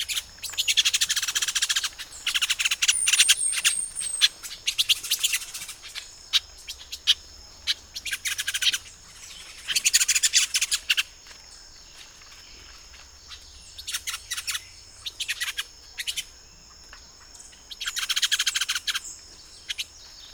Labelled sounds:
Scarlet-rumped Tanager (Ramphocelus passerinii)
- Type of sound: call